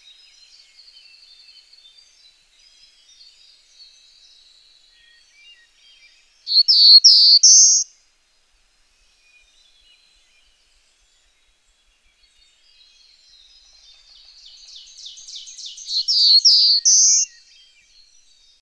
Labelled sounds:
Black-throated Blue Warbler (Setophaga caerulescens)
- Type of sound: song